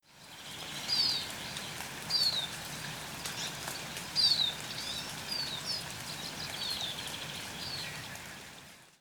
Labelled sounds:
Eurasian Siskin (Spinus spinus)
- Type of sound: flight call
- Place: Sorèze, Tarn, Occitanie, France
- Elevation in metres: 550
- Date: 2020-04-23 13:00
- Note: Migration stop-over